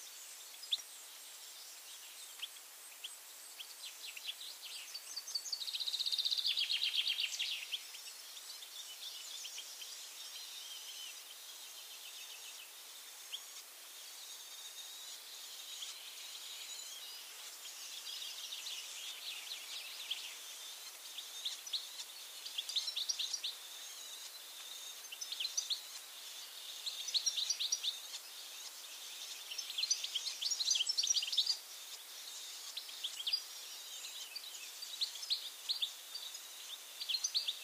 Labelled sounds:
European Goldfinch (Carduelis carduelis)